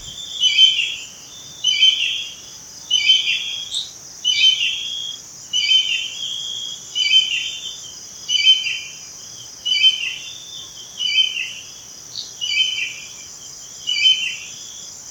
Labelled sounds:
Shelley's Francolin (Scleroptila shelleyi)
- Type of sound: song
- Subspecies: whytei
- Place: Kalwelwa Bushcamp, Mwinilunga, Zambia
- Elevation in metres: 1400
- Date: 2023-04-25 18:26
- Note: Identification uncertain, confirmation required. Sound closely resembles Finsch's Francolin (e.g. recording in Chappuis set, description in Handbook Birds of Africa). Would be new to Zambia. Birds were not seen and only heard this evening. Alternative option is Whyte's Francolin which is unrecorded from northern Mwinilunga but known from not much further south. This song type not known for this species though. Habitat: shrubs-grassland mosaic in seepage zone along Kalwelwa Stream, not far from miombo, dry evergreen and wet evergreen forest